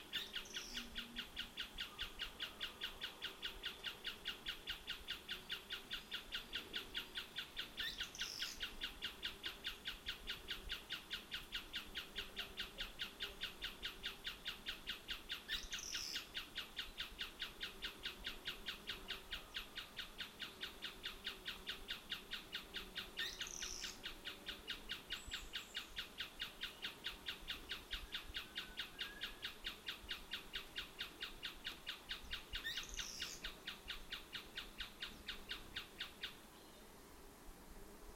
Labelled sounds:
Magdalena Tapaculo (Scytalopus rodriguezi)